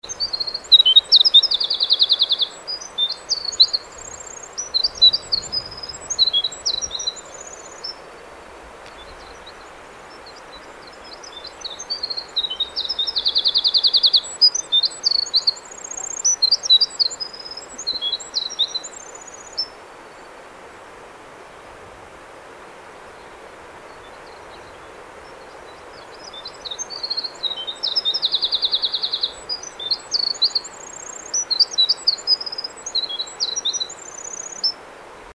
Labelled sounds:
Winter Wren (Troglodytes hiemalis)
- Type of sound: song
- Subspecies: pullus
- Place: Clingman's Dome, Great Smoky Mountains National Park, North Carolina, United States
- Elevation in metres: 2000
- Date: 2013-06-12 08:00